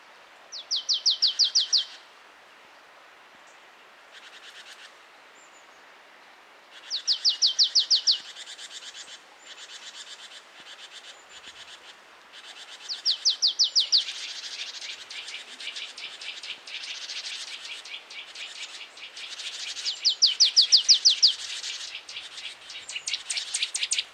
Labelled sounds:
Marsh Tit (Poecile palustris)
- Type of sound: song
- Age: adult
- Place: Forest NW Eckenhagen, Germany
- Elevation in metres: 340
- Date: 2023-03-01 13:51